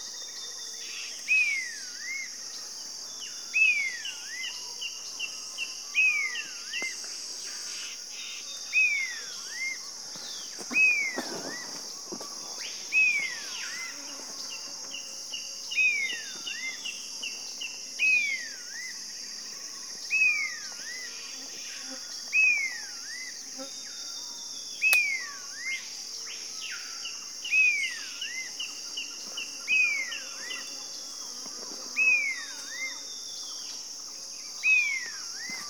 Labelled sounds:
Dusky-tailed Flatbill (Ramphotrigon fuscicauda)
- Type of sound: call